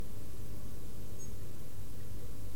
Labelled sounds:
European Robin (Erithacus rubecula)
- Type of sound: flight call, nocturnal flight call
- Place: Great Britain (near Hunmanby), North Yorkshire, England, United Kingdom
- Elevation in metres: 60
- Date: 2021-09-17 02:57